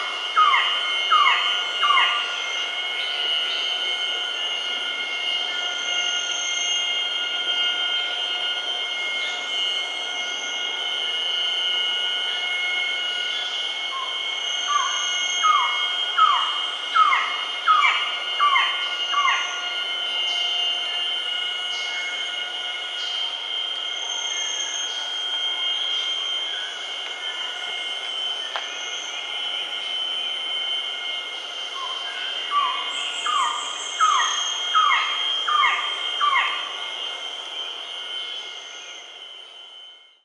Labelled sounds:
Red-naped Trogon (Harpactes kasumba)
- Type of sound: song
- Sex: male
- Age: adult
- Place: Panti Bird Sanctuary, Johor, Malaysia
- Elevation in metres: 10
- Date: 2019-08-03 09:00